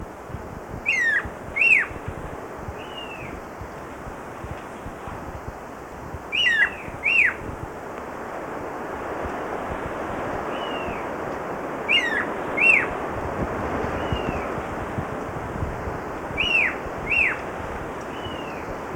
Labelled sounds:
Ocellated Tapaculo (Acropternis orthonyx)
- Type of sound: song
- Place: Páramo del Batallon, Tachira, Venezuela
- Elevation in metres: 2700
- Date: 1996-12-18 06:00
- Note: ID certainty 100%. (Archiv. tape 49 side A track 10 seq. A)